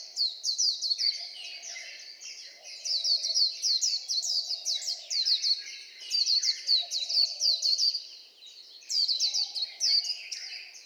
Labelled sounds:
Swinhoe's White-eye (Zosterops simplex)
- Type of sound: dawn song